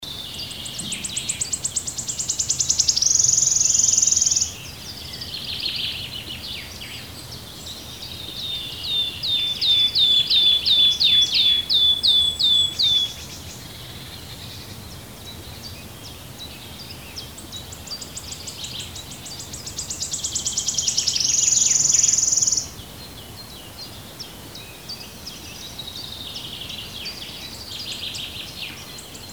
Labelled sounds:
Wood Warbler (Phylloscopus sibilatrix)
- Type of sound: song
- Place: Hallands Väderö, Sweden
- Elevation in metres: 0
- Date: 2014-05-04 11:50
- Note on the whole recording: On lower branches in tall beech forest